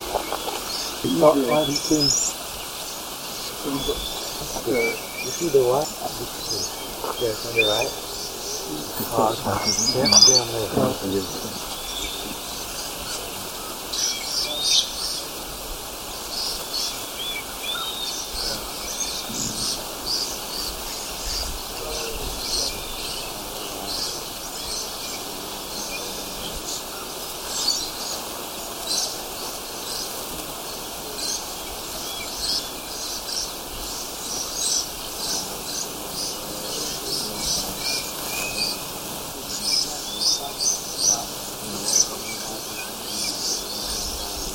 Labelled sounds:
Flores Hawk-Eagle (Nisaetus floris)
- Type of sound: call
- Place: Apui, Alor, Indonesia
- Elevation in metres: 1100
- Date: 2014-10-10 15:00
- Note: A distant pair in flight and also perched, some human voices too